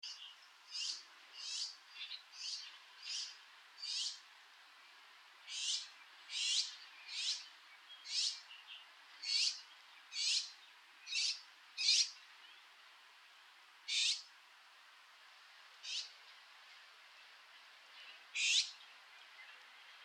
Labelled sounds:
Azure-winged Magpie (Cyanopica cyanus)
- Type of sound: begging call
- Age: juvenile
- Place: Minhang Sports Park, Shanghai, China
- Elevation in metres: 10
- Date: 2022-06-09 06:23